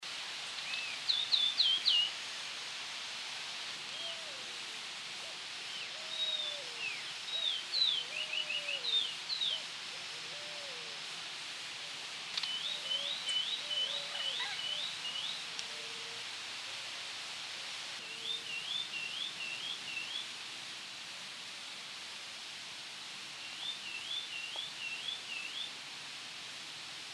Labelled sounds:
Masked Gnatcatcher (Polioptila dumicola)
- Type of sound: song
- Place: Rio Araguaia, Parque Estadual do Cantão, Pium, Tocantins, Brazil
- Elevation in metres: 160
- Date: 1999-08-29 8:14
- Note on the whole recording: DCB 268-4g